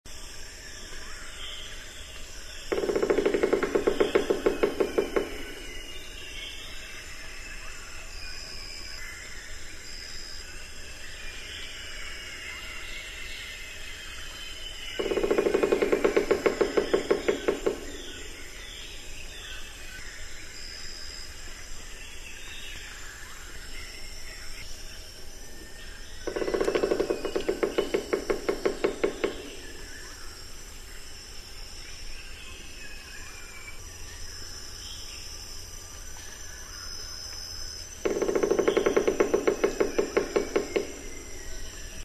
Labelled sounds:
Rufous Woodpecker (Micropternus brachyurus)
- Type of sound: drumming
- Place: Kepayang, Gunung Palung National Park, West Kalimantan, Borneo, Indonesia
- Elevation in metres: 40
- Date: 2000-03-11
- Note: The diagnostic 'faltering motor bike' drum of this species